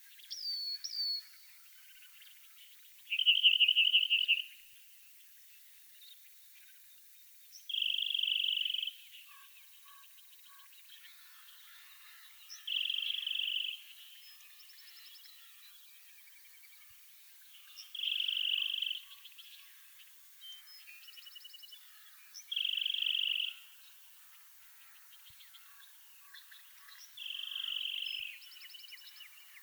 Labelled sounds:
Rock Wren (Salpinctes obsoletus)
- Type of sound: song